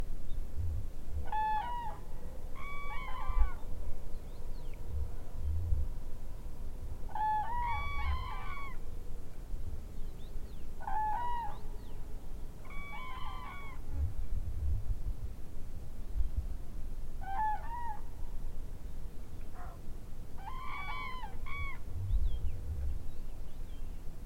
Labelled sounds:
Common Crane (Grus grus)
- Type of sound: call
- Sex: female, male
- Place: Barwik, Biebrza NP, Gmina Trzcianne (near Budy), moniecki, podlaskie, Poland
- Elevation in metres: 100
- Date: 2018-06-22 21:00
- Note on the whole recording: 2 pairs answering to each other